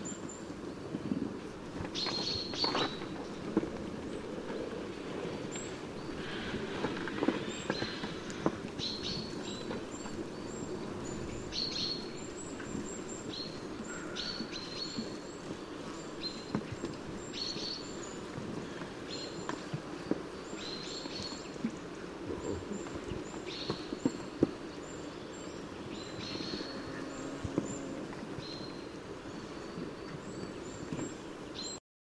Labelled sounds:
Common Chaffinch (Fringilla coelebs)
- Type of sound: call